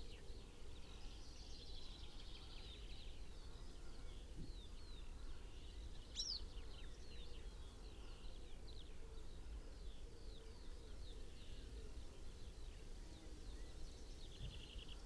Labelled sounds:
Western Yellow Wagtail (Motacilla flava)